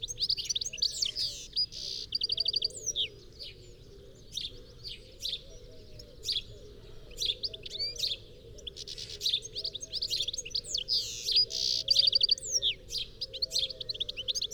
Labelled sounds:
European Goldfinch (Carduelis carduelis)
- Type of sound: song